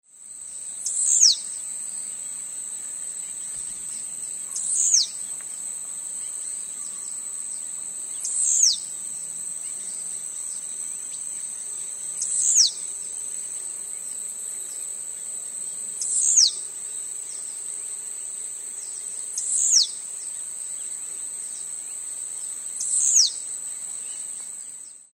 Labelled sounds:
Blue-black Grassquit (Volatinia jacarina)
- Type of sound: song
- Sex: male
- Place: Reserva Natural Cauquitá, Colombia
- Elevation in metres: 1100
- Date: 2019-02-14 16:30